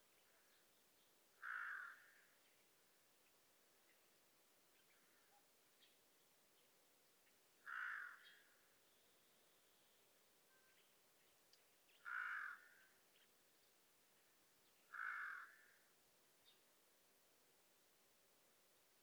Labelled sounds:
Rook (Corvus frugilegus)
- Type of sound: call